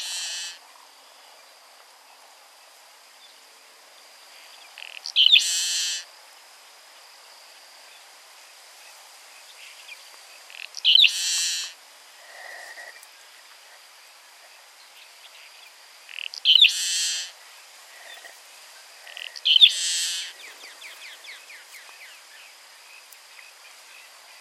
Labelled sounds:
Seaside Sparrow (Ammospiza maritima)
- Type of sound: song